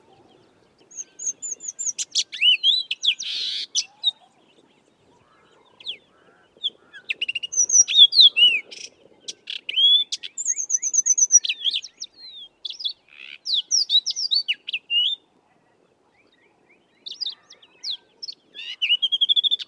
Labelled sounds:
Sabota Lark (Calendulauda sabota)
- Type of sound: imitation, song
- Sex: male
- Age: adult
- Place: Aberdeen Plain (near Noagashoogte), Sarah Baartman District Municipality, Eastern Cape, South Africa
- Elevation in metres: 500
- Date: 2022-10-08 09:30
- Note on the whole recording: This Sabota Lark was singing from the top of a bush surrounded by low shrubs and open Karoo plains. It is throwing in a bit of mimicry too